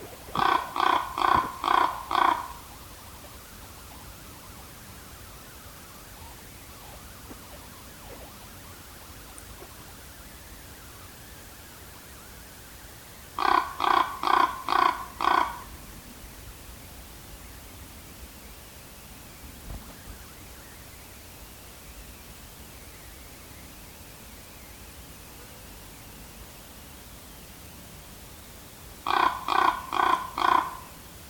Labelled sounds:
Northern Raven (Corvus corax)
- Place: Promenaden Ljungheden (near Mölndal), Mölndal Municipality, Västra Götalands län, Sweden
- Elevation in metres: 100
- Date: 2021-09-01 13:00
- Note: recorded with videomic me and a FP2. 6 db noisereduction wirt audacity